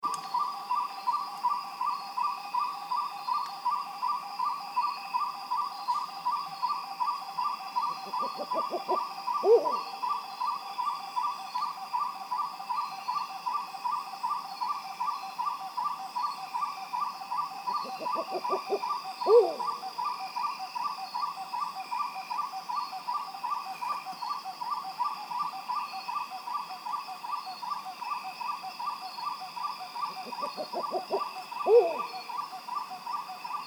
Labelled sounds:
Spot-winged Wood Quail (Odontophorus capueira)
- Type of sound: song
- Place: Reserva Biológica do Tinguá, Nova Iguaçu, RJ, Brazil
- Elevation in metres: 750
- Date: 2021-07-27 18:30